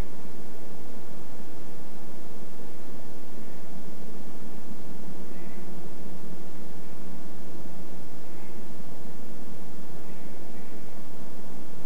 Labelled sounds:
Mallard (Anas platyrhynchos)